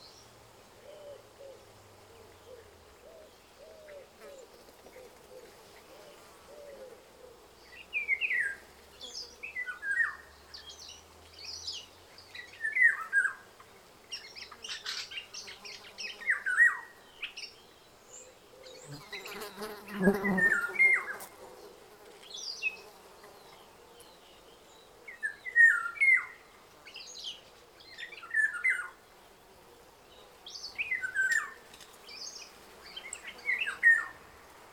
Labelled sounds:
Eurasian Golden Oriole (Oriolus oriolus)